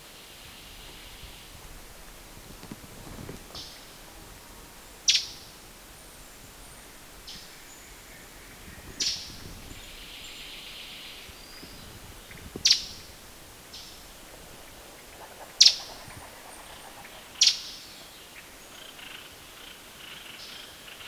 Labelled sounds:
Evergreen Forest Warbler (Bradypterus lopezi)
- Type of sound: call